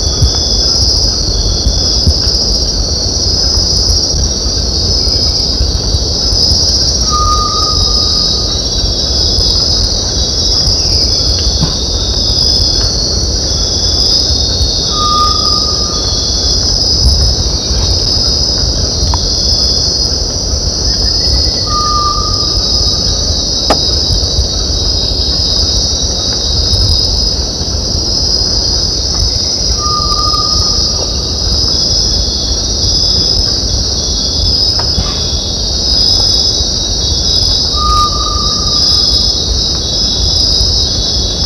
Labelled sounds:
Grey Tinamou (Tinamus tao)
- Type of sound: duet